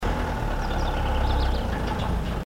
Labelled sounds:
House Wren (Troglodytes aedon)
- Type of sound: song
- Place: Machu Picchu, Cuzco, Peru
- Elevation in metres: 2400
- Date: 2011-11-09 08:00